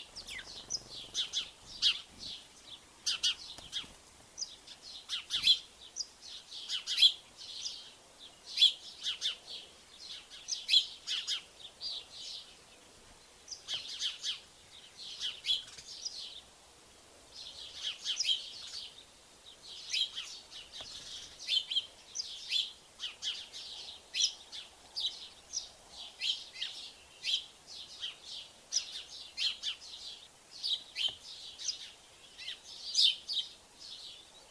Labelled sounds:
House Sparrow (Passer domesticus)